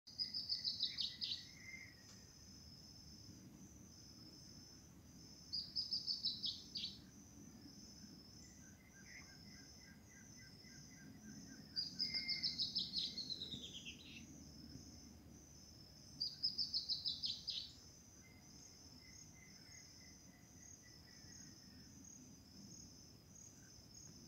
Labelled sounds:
Bertoni's Antbird (Drymophila rubricollis)
- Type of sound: song
- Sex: male
- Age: adult
- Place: Parque Nacional Iguazú, Misiones, Argentina
- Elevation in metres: 190
- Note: En matorral de bambuceas del género Merostachys. Estrato medio en borde de Selva secundaria